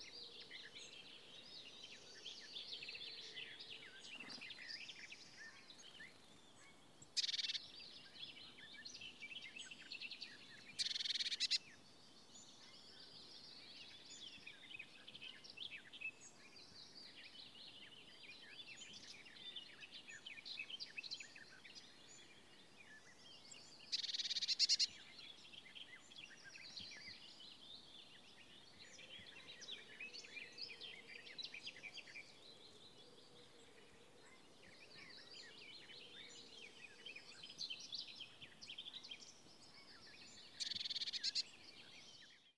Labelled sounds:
Eurasian Blue Tit (Cyanistes caeruleus)
- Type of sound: alarm call